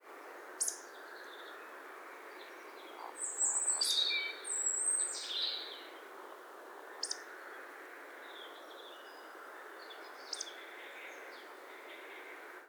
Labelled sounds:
Eurasian Woodcock (Scolopax rusticola)
- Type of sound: flight call, song
- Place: Karlsruhe (near Stutensee), Karlsruhe, Baden-Württemberg, Germany
- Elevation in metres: 110
- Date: 2021-05-14 21:30